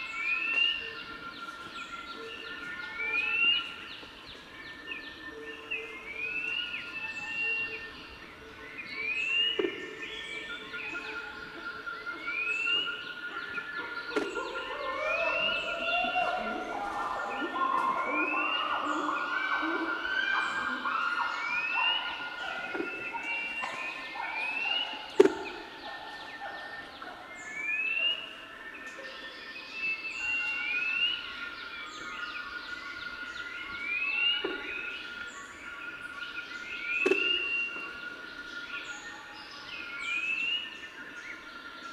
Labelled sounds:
Green-breasted Pitta (Pitta reichenowi)
- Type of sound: display